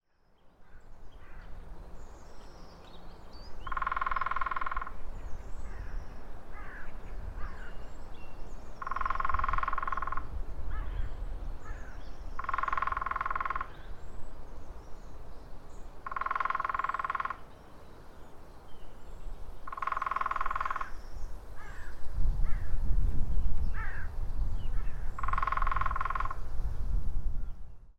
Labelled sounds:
Lesser Spotted Woodpecker (Dryobates minor)
- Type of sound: drumming
- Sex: male
- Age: adult
- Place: NSG Niedermoorwiesen am Tegeler Fließ, Berlin, Germany
- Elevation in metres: 40
- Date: 2023-03-20 10:45